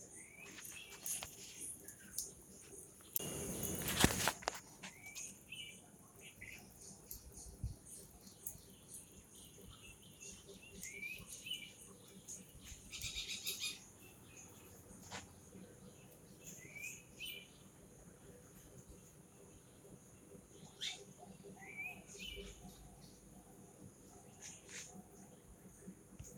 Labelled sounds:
Indian Pitta (Pitta brachyura)
- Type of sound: call